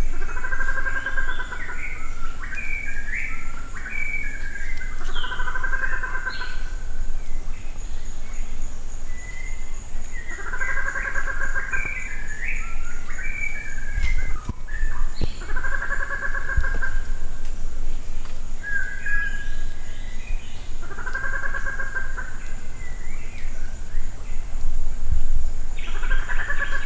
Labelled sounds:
Germain's Peacock-Pheasant (Polyplectron germaini)
- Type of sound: call